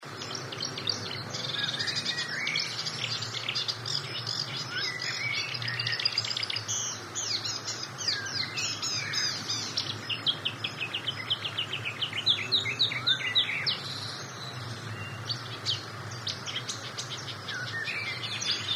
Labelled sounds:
Marsh Warbler (Acrocephalus palustris)
- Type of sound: song
- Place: Friesche Veen, Groningen, Netherlands
- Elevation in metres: 0
- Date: 2011-06-15 10:00
- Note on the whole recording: Includes imitations of a bee-eater, seemingly Blue-cheeked Bee-eater